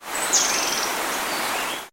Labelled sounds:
Cinnamon Flycatcher (Pyrrhomyias cinnamomeus)
- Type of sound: call, song
- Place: DCS Campoalegre - Carretera entrada San Vicente, Santa Rosa de Cabal, Risaralda, Colombia
- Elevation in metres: 2600
- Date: 2023-03-08 10:00